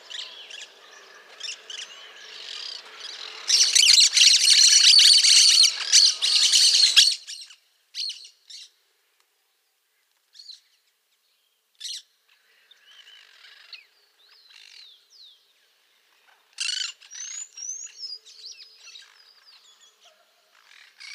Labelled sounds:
Cliff Parakeet (Myiopsitta luchsi)
- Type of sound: call